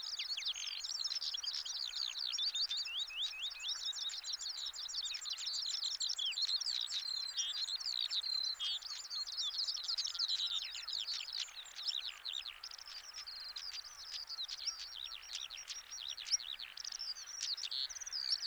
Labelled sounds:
Eurasian Skylark (Alauda arvensis)
- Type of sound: song